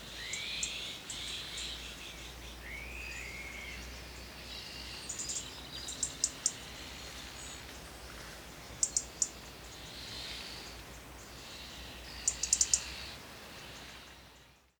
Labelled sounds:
Iberian Magpie (Cyanopica cooki)